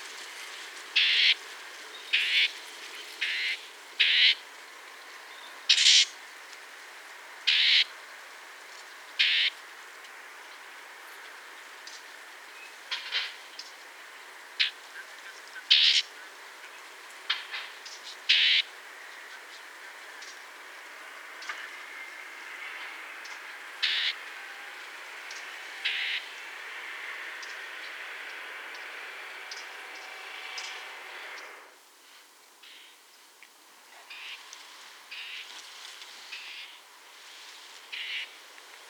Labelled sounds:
Common Whitethroat (Curruca communis)
- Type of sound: call